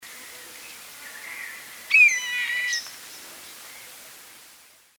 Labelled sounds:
Savanna Hawk (Buteogallus meridionalis)
- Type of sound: call
- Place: Roraima. RR-319, c. 150 km NE of Boa Vista, Brazil
- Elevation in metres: 80
- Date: 2001-07-12 14:10
- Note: Open savanna with scattered trees. Single call by bird as it landed in tree